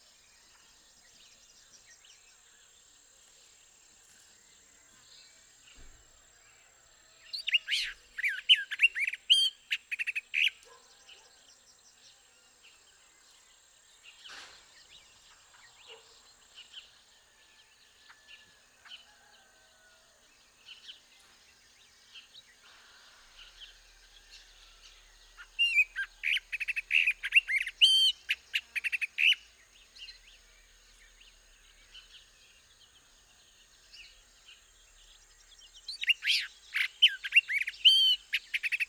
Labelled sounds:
Curve-billed Thrasher (Toxostoma curvirostre)